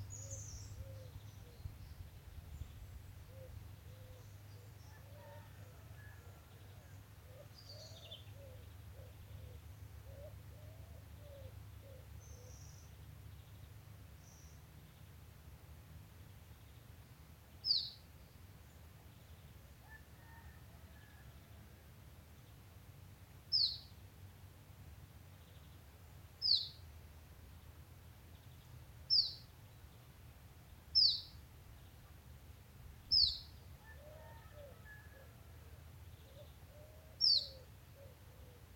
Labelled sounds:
Iberian Chiffchaff (Phylloscopus ibericus)
- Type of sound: call